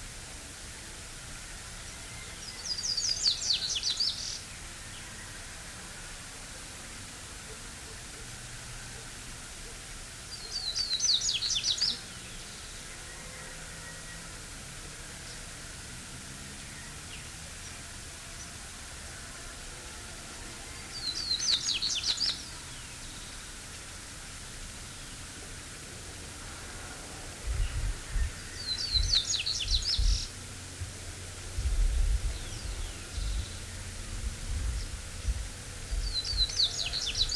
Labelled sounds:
Yellow-bellied Seedeater (Sporophila nigricollis)
- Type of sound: song